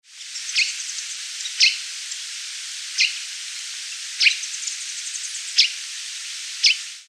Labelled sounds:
Red Tanager (Piranga flava)
- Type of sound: song
- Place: Acambuco, Tartagal, Salta, Argentina
- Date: 2005-03-10